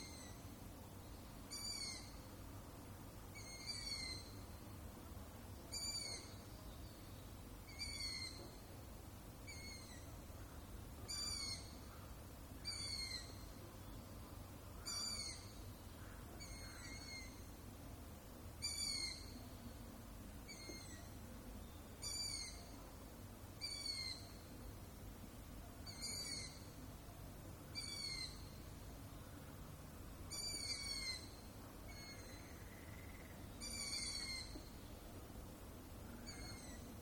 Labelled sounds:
Long-eared Owl (Asio otus)
- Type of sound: begging call